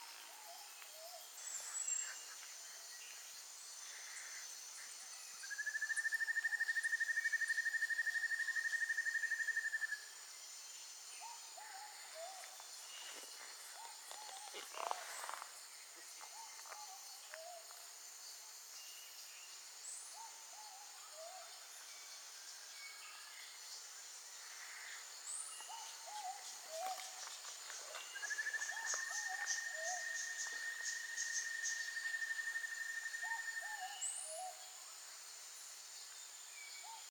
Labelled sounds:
White-necked Puffbird (Notharchus hyperrhynchus)
- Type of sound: song